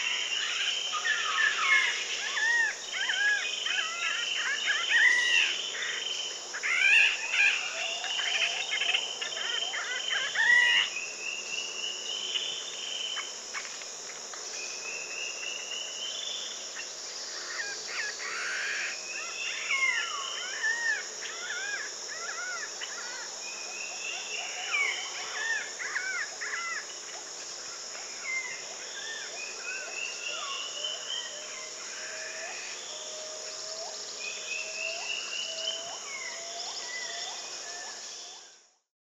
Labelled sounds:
Raffles's Malkoha (Rhinortha chlorophaea)
- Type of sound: song